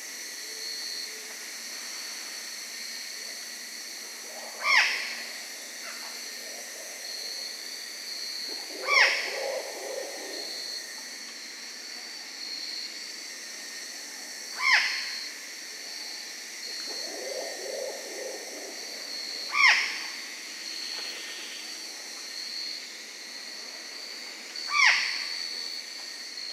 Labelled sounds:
Blue-backed Parrot (Tanygnathus sumatranus)
- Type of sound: call